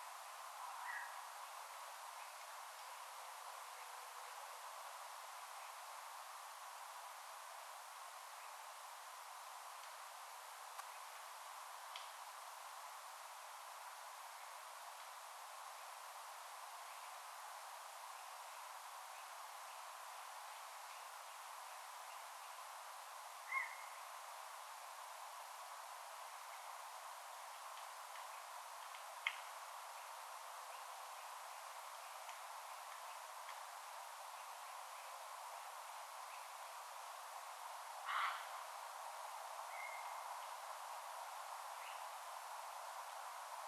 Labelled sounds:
Eurasian Jay (Garrulus glandarius)
- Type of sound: call